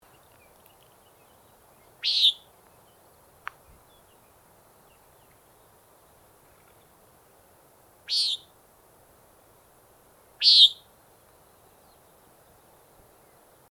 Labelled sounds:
Common Nighthawk (Chordeiles minor)
- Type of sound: call, flight call
- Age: adult
- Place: Sierra Nevada (near Bridgeport), Mono County, California, United States
- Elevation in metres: 2500
- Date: 2021-06-29 05:00
- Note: About 20m away in sagebrush shrubland